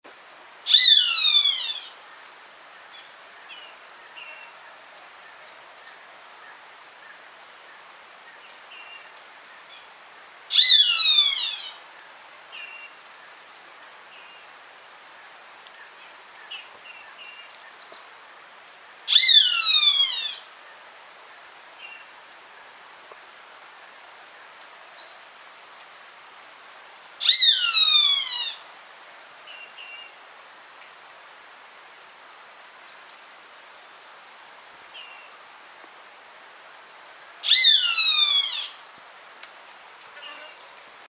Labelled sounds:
Roadside Hawk (Rupornis magnirostris)
- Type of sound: call
- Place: Downhill from Tandayapa Bird Lodge, Pichincha, Ecuador
- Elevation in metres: 1800
- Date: 2017-11-17 11:30
- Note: About 50ft away in a tree along a road on forest edge